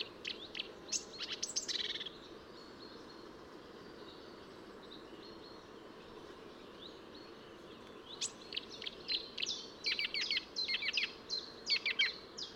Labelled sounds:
Marsh Warbler (Acrocephalus palustris)
- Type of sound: song